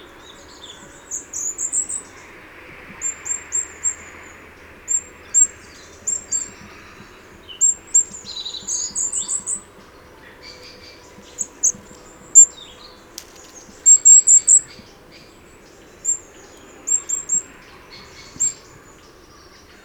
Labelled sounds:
Goldcrest (Regulus regulus)
- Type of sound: call